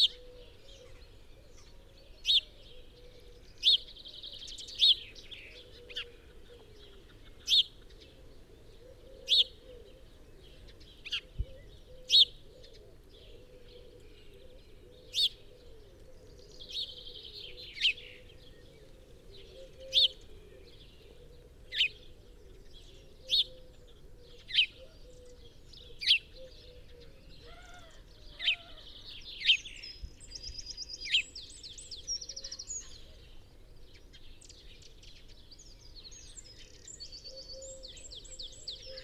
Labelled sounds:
Eurasian Tree Sparrow (Passer montanus)
- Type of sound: call